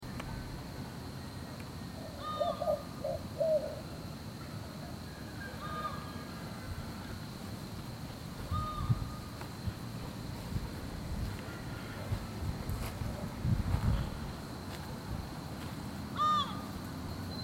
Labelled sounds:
Laughing Falcon (Herpetotheres cachinnans)
- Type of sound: song
- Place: San Salvador, San Salvador, San Salvador, El Salvador
- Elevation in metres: 1000
- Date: 2013-12-20 05:30
- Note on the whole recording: Acampando en Planes de Renderos, Panchimalco, San Salvador. Me despertó el canto del "guas". Caminé hasta aproximarme a la arboleda densa de donde venía el canto y lo grabé sin poder verlo